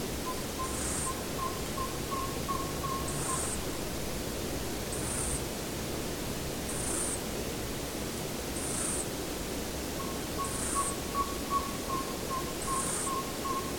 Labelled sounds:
Northern Saw-whet Owl (Aegolius acadicus)